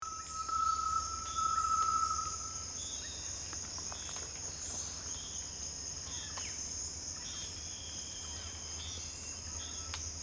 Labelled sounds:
Great Tinamou (Tinamus major)
- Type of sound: call
- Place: Pipeline road - begin, Panama
- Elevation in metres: 70
- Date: 2013-04-24 07:00